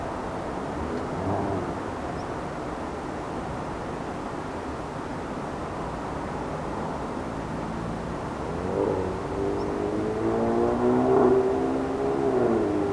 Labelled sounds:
Black Redstart (Phoenicurus ochruros)
- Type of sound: nocturnal flight call
- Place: Mouroux, Seine-et-Marne, Île-de-France, France
- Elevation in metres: 140
- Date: 2024-03-19 23:30